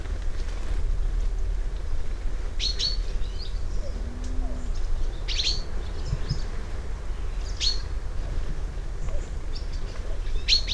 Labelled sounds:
Common Chaffinch (Fringilla coelebs)
- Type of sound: alarm call
- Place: Creaken, County Cork, Ireland
- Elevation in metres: 0
- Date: 2021-09-09 17:00
- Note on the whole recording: Alarming in response to a passing kestrel